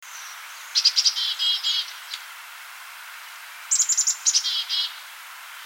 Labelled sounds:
Black-capped Chickadee (Poecile atricapillus)
- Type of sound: call
- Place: Willamette Bluff, North Portland, Multnomah County, Oregon, United States
- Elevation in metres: 50
- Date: 2019-02-20 17:23
- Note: Recording amplified. High pass filter used